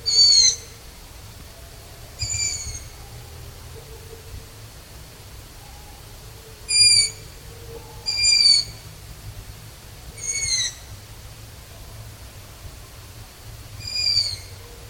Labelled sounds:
Long-eared Owl (Asio otus)
- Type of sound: begging call